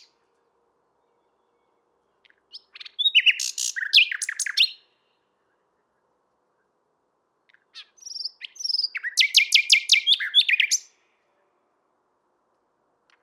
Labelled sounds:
Common Nightingale (Luscinia megarhynchos)
- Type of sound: song